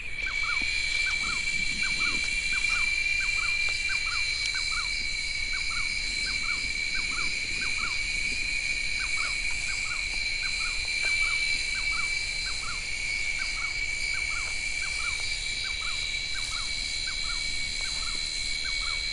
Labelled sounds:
Tawny-collared Nightjar (Antrostomus salvini)
- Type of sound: song
- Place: La Pesca area, Tamaulipas, Mexico
- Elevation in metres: 0
- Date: 2000-06-09 19:00
- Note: ID certainty 100%. (Archiv. tape 105 side B track 5 seq. A)